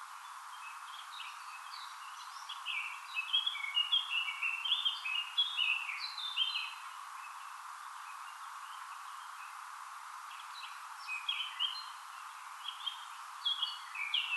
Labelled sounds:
Eurasian Blackcap (Sylvia atricapilla)
- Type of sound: song